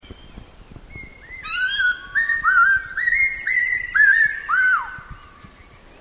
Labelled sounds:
Spotted Laughingthrush (Ianthocincla ocellata)
- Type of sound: song
- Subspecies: ocellata
- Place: Eagles Nest Pass, India
- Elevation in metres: 2700
- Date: 2013-04-04 10:00